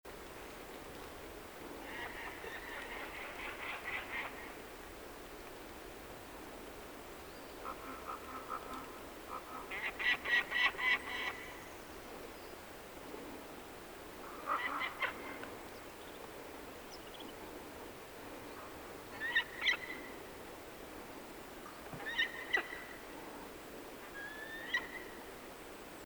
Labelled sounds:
Peregrine Falcon (Falco peregrinus)
- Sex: female
- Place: Tresminas, Vila Pouca de Aguiar, Vila Real, Portugal
- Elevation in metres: 600
- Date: 2016-02-29 11:00